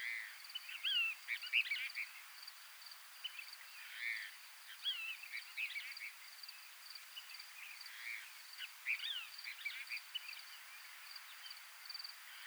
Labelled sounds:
Cassin's Kingbird (Tyrannus vociferans)
- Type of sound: dawn song